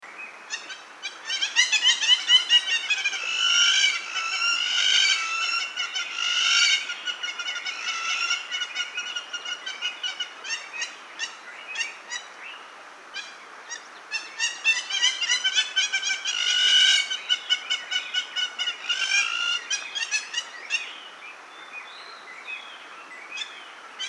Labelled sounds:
Hamerkop (Scopus umbretta)
- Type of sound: call
- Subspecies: umbretta
- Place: Masumbo Camp, Iringa, Iringa Region, Tanzania
- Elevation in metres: 1600
- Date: 2017-10-06 06:01